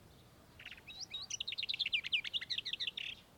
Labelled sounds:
Lesser Whitethroat (Curruca curruca)
- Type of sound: song
- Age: adult
- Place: Gmina Krzemieniewo (near Bojanice), leszczyński, Wielkopolskie, Poland
- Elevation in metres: 100
- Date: 2022-05-02 10:10
- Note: Small old orchard in the village. Left recorder Zoom H1n. No edit